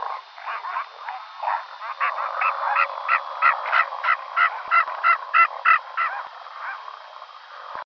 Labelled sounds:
Brown Skua (Stercorarius antarcticus)
- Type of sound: call
- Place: Port-aux-Français, France
- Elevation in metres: 0
- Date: 1973-10-01 10:00